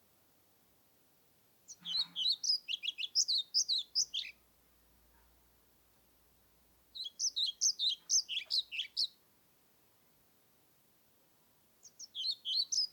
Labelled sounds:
European Pied Flycatcher (Ficedula hypoleuca)
- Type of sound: song